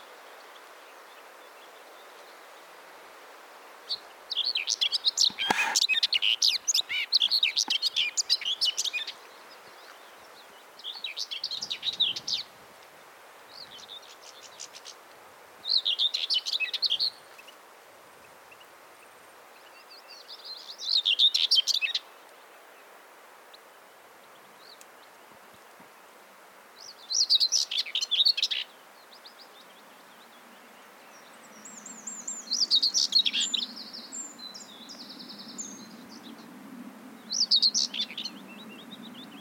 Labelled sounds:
Common Whitethroat (Curruca communis)
- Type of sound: song